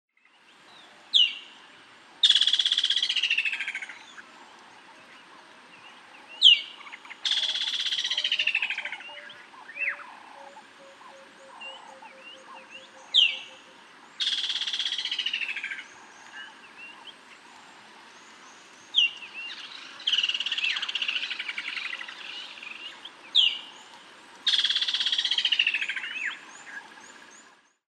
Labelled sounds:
Woodland Kingfisher (Halcyon senegalensis)
- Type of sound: song
- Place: Punda Maria area, Kruger National Park, Limpopo, South Africa
- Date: 2013-02-07 07:00